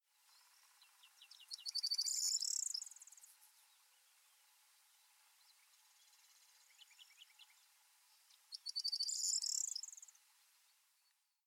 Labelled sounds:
Corn Bunting (Emberiza calandra)
- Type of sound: song
- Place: Cecima, Provincia di Pavia, Lombardia, Italy
- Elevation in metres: 420
- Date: 2020-06-03 10:42